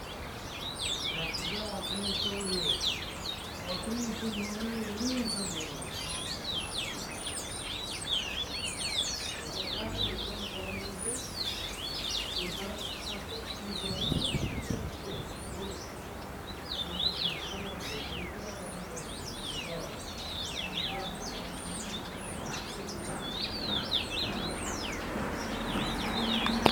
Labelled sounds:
Common Rosefinch (Carpodacus erythrinus)